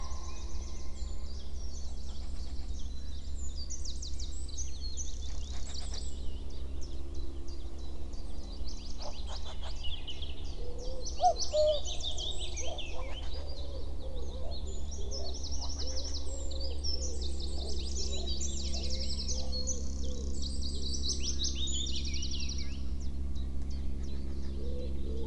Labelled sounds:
Common Cuckoo (Cuculus canorus)
- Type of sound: call
- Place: Bishops Wood, near Chipnall, Shropshire/Staffordshire, England, United Kingdom
- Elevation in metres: 140
- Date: 2021-05-06 09:00